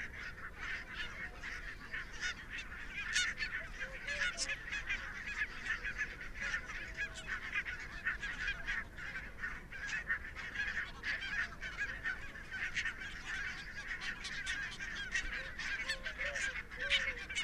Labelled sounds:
Barnacle Goose (Branta leucopsis)